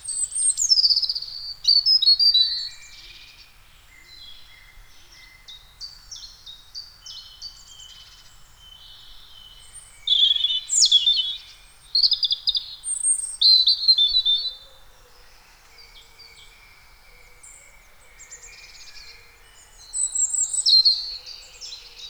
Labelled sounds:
European Robin (Erithacus rubecula)
- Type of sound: song